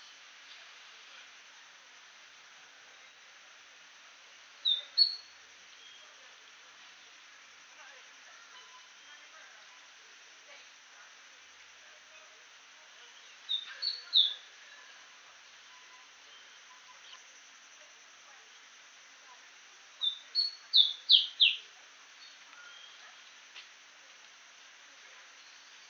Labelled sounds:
Splendid Sunbird (Cinnyris coccinigastrus)
- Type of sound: song